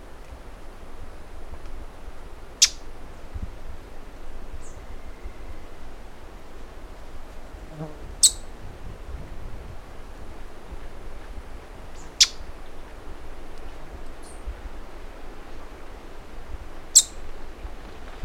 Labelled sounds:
White-naped Seedeater (Sporophila fringilloides)
- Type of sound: call